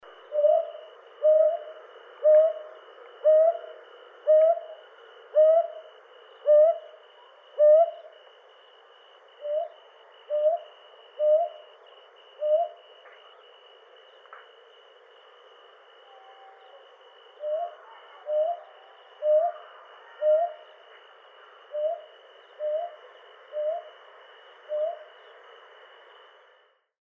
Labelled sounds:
Hume's Hawk-Owl (Ninox obscura)
- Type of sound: song
- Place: Road to Chidya Tapu, South Andaman County, Andaman and Nicobar Islands, India
- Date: 2017-04-21 19:00